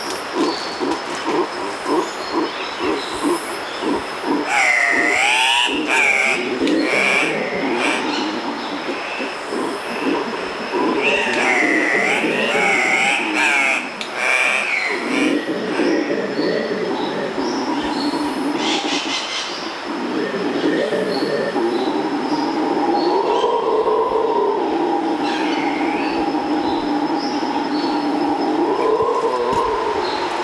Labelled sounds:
Andean Cock-of-the-rock (Rupicola peruvianus)